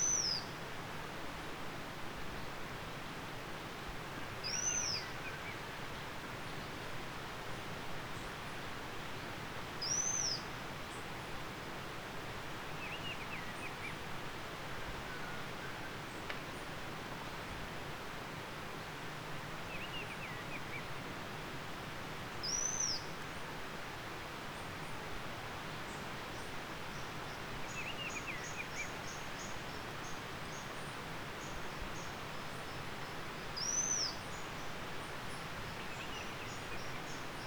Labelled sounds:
Slaty-backed Chat-Tyrant (Ochthoeca cinnamomeiventris)
- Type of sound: song